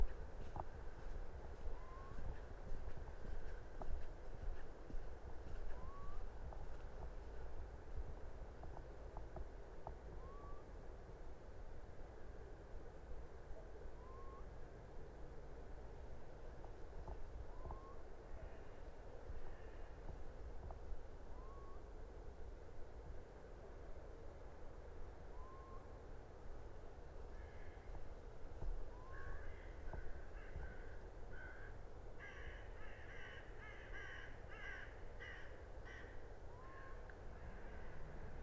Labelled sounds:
Little Owl (Athene noctua)
- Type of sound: call, song
- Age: adult
- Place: Arrondissement Halle-Vilvoorde (near Beersel), Flemish Brabant, Flanders, Belgium
- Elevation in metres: 80
- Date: 2022-01-18 17:45
- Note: Bird singing at dusk